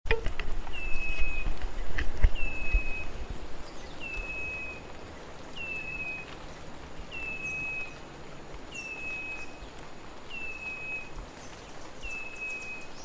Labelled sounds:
Slaty-capped Shrike-Vireo (Vireolanius leucotis)
- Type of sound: song
- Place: Dagua, Valle del Cauca, Colombia
- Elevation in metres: 800
- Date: 2017-01-29 10:00